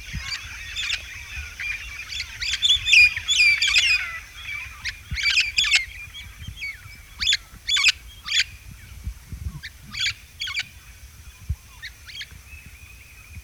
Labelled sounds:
Red-lored Amazon (Amazona autumnalis)
- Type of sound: call